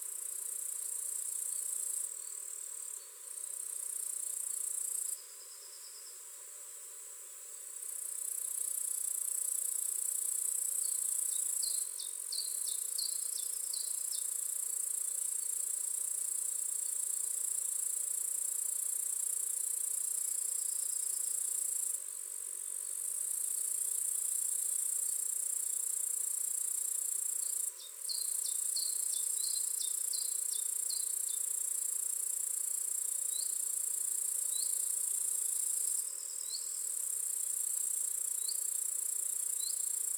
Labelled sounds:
Common Chiffchaff (Phylloscopus collybita)